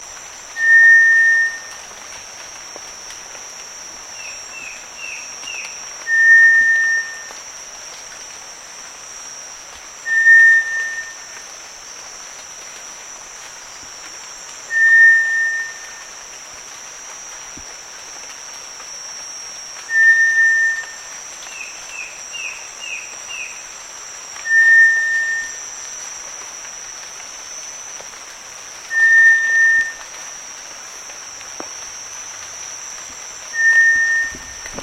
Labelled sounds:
Cinereous Tinamou (Crypturellus cinereus)
- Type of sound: song
- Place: Kourou, piste de la Montagne Plomb, French Guiana
- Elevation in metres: 10
- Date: 2018-10-14 08:00